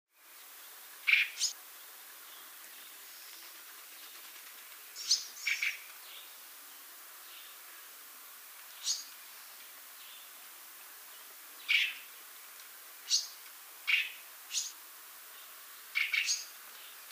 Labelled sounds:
Bewick's Wren (Thryomanes bewickii)
- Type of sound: call
- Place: Laguna Meadows Trail, Big Bend National Park, Brewster Co., Texas, United States
- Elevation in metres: 2000
- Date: 2011-06-22 13:15